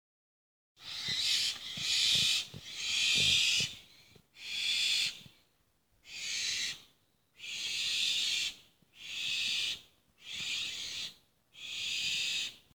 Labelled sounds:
Western Barn Owl (Tyto alba)
- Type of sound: begging call
- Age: juvenile
- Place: Mesa Chorio, Paphos, Cyprus
- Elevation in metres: 300
- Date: 2016-05-10 20:30
- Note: Up to three juvs. with adult attending occasionally. Juvs calling, distance 20m